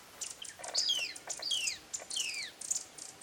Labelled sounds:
Plain-crested Elaenia (Elaenia cristata)
- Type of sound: alarm call
- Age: adult
- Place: Porto Franco, Maranhão Ecopousada Brasil, Brazil
- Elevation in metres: 280
- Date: 2022-12-04 8:58
- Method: in the hand